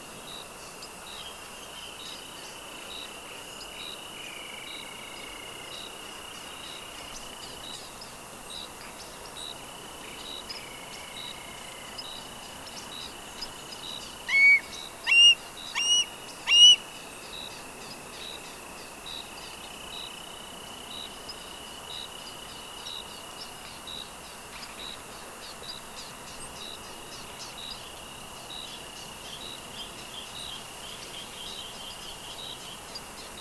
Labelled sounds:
Red-tailed Hawk (Buteo jamaicensis)
- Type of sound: call